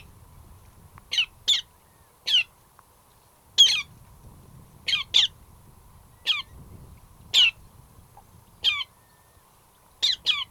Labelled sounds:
Virginia Rail (Rallus limicola)